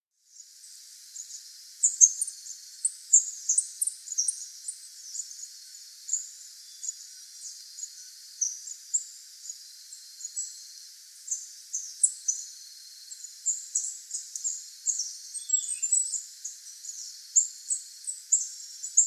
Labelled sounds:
Golden-eyed Flowerpiercer (Diglossa glauca)
- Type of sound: call, song
- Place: Lower Satipo road, Junín, Peru
- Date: 2008-08-05 08:45
- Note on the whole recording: ID certainty 100%. (Archiv. tape 537 side A track 87 seq. A)